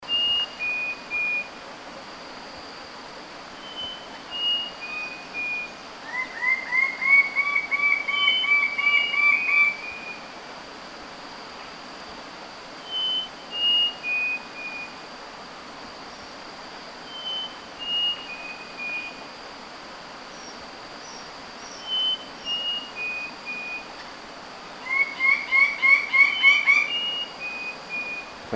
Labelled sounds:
Bicolored Scrubwren (Aethomyias nigrorufus)
- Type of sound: song
- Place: nr Kama Village (Anji Valley) nr Mt Hagen Enga province, Papua New Guinea
- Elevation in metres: 1500
- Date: 2009-08-07 09:00